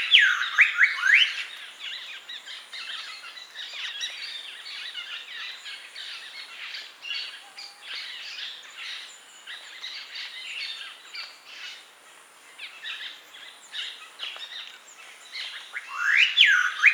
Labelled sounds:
Striated Laughingthrush (Grammatoptila striata)
- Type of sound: song